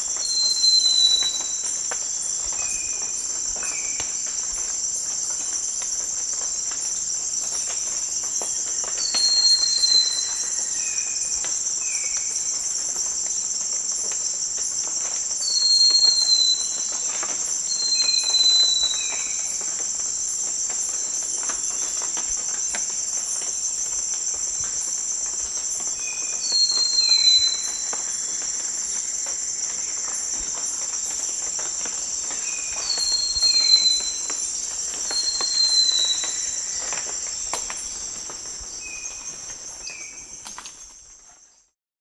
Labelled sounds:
Southern Nightingale-Wren (Microcerculus marginatus)
- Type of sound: song